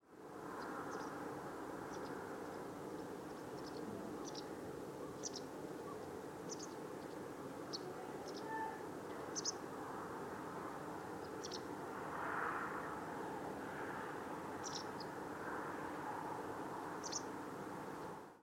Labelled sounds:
White Wagtail (Motacilla alba)
- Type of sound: flight call, nocturnal flight call
- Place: Barjac, Gard, Occitanie, France
- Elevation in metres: 170
- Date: 2021-03-13 21:00